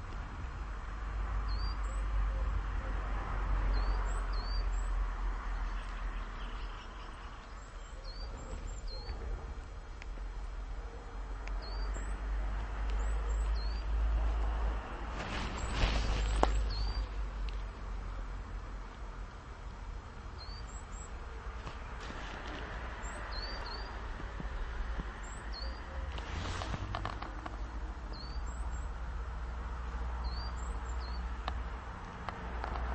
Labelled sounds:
Coal Tit (Periparus ater)
- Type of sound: call